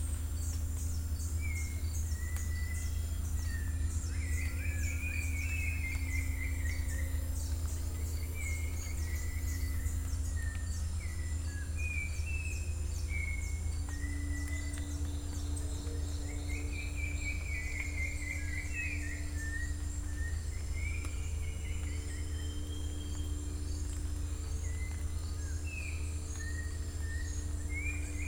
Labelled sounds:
Yellow-backed Oriole (Icterus chrysater)
- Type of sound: song